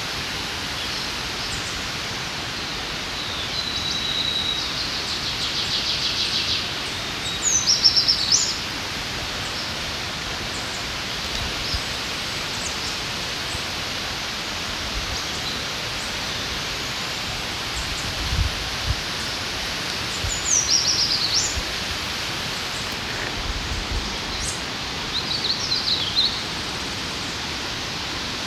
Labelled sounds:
Choco Vireo (Vireo masteri)
- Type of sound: song